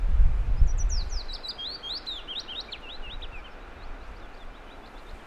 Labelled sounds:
Willow Warbler (Phylloscopus trochilus)
- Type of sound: song
- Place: Mora, Dalarnas län, Sweden
- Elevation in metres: 180
- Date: 2010-07-11 09:00